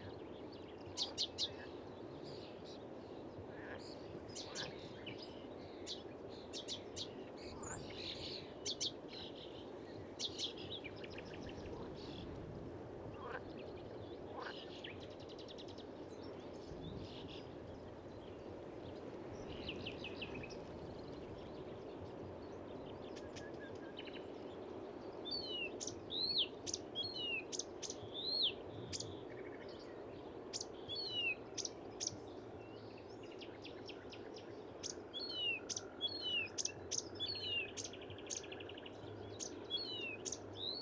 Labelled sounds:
Blyth's Reed Warbler (Acrocephalus dumetorum)
- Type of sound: song